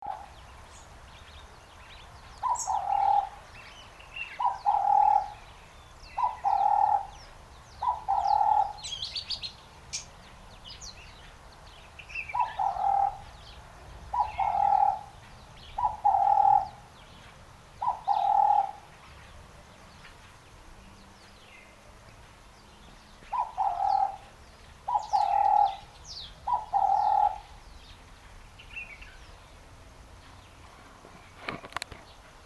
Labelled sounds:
Ring-necked Dove (Streptopelia capicola)
- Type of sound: call
- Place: Fleurdal, Bloemfontein, Free State, South Africa
- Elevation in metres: 1400
- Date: 2021-05-22 17:00